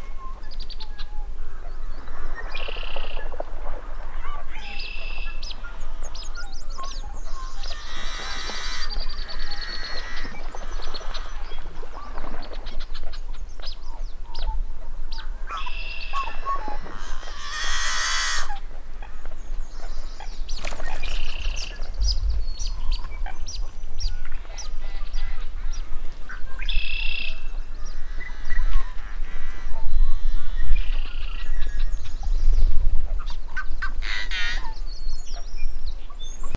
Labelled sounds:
Blåvingeand (Anas discors)
- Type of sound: call